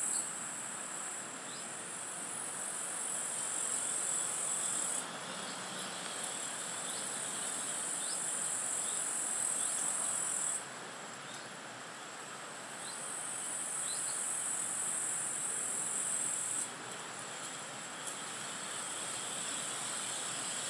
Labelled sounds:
Common Chiffchaff (Phylloscopus collybita)
- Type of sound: call